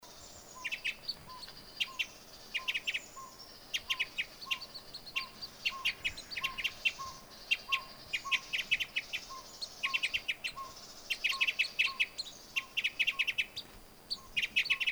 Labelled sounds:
Red Crossbill (Loxia curvirostra)
- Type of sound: alarm call
- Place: Crest Trail, Chiricahua Mountains, United States
- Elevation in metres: 2700
- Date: 2011-09-24 10:20
- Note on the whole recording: ID as "Type 6" courtesy of Craig Benkman; alarm calls in response to Mtn. Pygmy-Owl; 3rd recording here